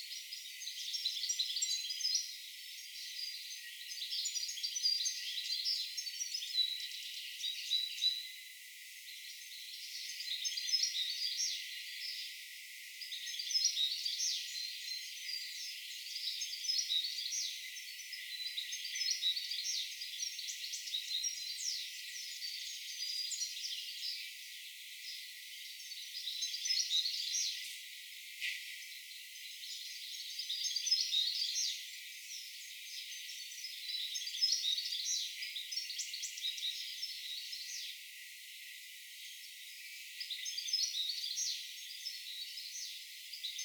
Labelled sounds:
European Goldfinch (Carduelis carduelis)
- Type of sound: song